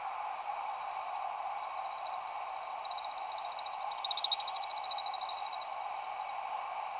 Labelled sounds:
American Woodcock (Scolopax minor)
- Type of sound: wing sound
- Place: Hampton, Hunterdon County, New Jersey, United States
- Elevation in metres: 170
- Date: 2014-11-10 06:00
- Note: Recorded with OldBird21c NFC recorder